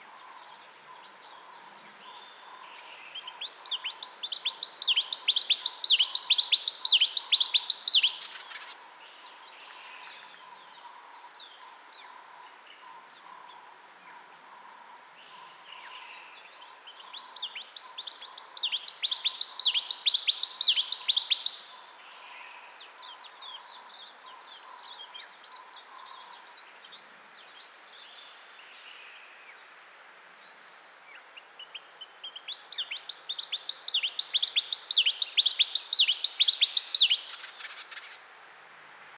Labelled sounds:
Victorin's Warbler (Cryptillas victorini)
- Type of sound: song